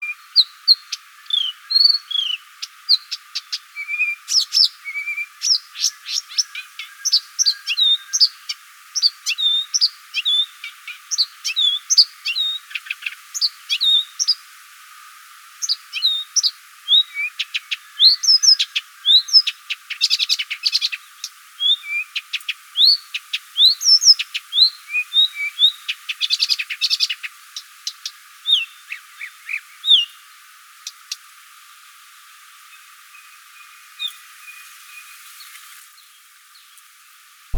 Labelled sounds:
Blyth's Reed Warbler (Acrocephalus dumetorum)
- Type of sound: song
- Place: Cheboksary, gorod Cheboksary, Республика Чувашская - Чувашия, Russian Federation
- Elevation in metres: 190
- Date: 2016-05-14 10:00